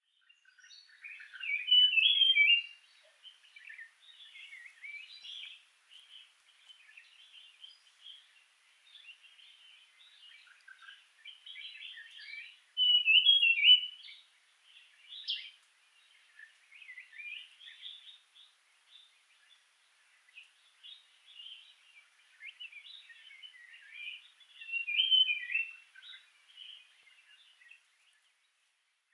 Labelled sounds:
Rufous-throated Fulvetta (Schoeniparus rufogularis)
- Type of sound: song
- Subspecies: major
- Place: Tad Kuang Si (spring area), Luang Prabang, Laos
- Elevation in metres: 600
- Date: 2020-12-28 08:00
- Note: Not 100% certain as not visually confirmed. Initially thought to be Brown-cheeked Fulvetta but now believed to be Rufous-throated Fulvetta which is now known to occur here